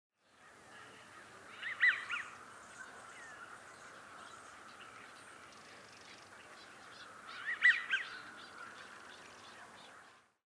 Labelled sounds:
American Wigeon (Mareca americana)
- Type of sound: call
- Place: Tijuana Slough NWR, trail from south end of 5th street, Imperial Beach, California, United States
- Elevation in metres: 0
- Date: 2012-03-04 10:53